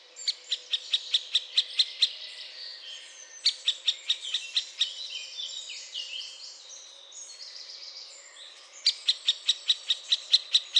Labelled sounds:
Middle Spotted Woodpecker (Dendrocoptes medius)
- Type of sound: alarm call, call
- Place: Les Bréviaires, Yvelines, Île-de-France, France
- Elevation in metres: 170
- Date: 2019-05-31 06:00